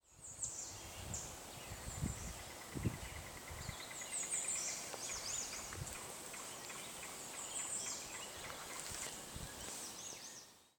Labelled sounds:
Yellow-billed Cuckoo (Coccyzus americanus)
- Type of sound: call
- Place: Waterloo, Jackson County, Michigan, United States
- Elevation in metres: 300
- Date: 2023-05-18 09:00